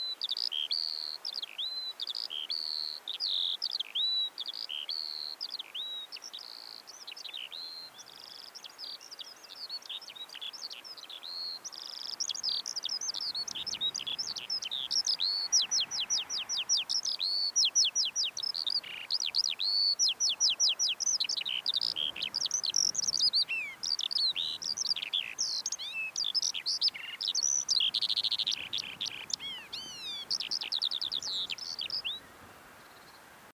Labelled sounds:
Eurasian Skylark (Alauda arvensis)
- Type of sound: song